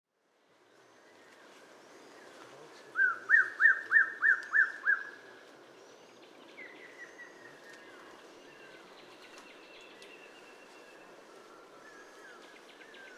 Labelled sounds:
Coquerel's Coua (Coua coquereli)
- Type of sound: song
- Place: Zombitse NP, Toliara Prov., Madagascar
- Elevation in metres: 800
- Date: 2015-11-04 07:30